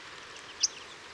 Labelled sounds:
Corn Bunting (Emberiza calandra)
- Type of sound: call, flight call, bird in migration, metallic call
- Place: Carolles, Manche, Normandie, France
- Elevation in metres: 40
- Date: 2021-10-25 09:00